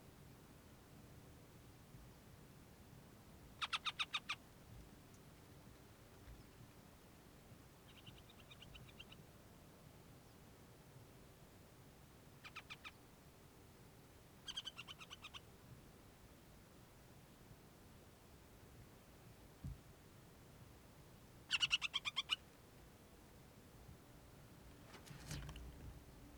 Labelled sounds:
Montagu's Harrier (Circus pygargus)
- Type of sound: alarm call, call
- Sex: female, male
- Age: adult
- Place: Gmina Gostyń (near Bodzewko), gostyński, Wielkopolskie, Poland
- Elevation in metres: 120
- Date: 2021-07-18 08:45
- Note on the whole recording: Farmland. Wheat crop. Two active nest with 2 and 5 nestlings. Adults birds in flight (at least 3 birds) reacting to stufffed Buteo buteo close to mist net during ringing. Recorder Zoom H1n. No edit. The same birds and location as on XC664032